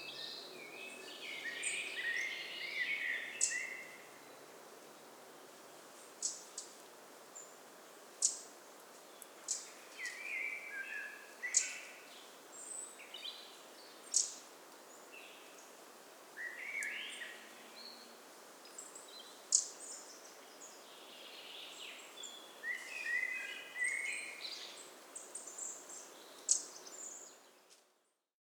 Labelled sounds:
Eurasian Wren (Troglodytes troglodytes)
- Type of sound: call